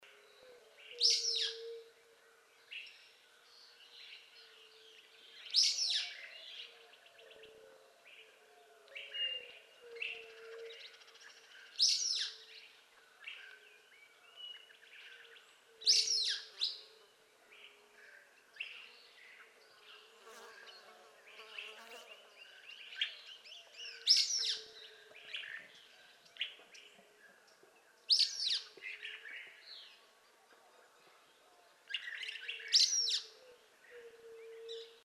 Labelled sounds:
Sulphur-bellied Flycatcher (Myiodynastes luteiventris)
- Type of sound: call
- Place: Cañón Cieneguilla, Alamos, Sonora, MX, Mexico
- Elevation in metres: 400
- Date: 2018-05-14 06:11
- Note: part of a much longer series of this same note by this bird